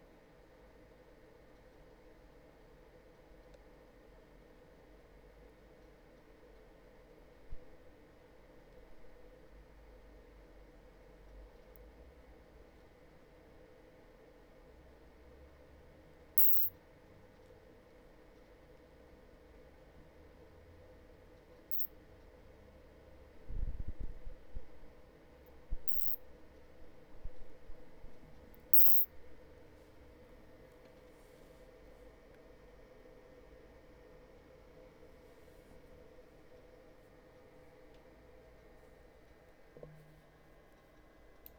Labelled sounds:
Blunt Plump Bush-cricket (Isophya obtusa)
- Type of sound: calling song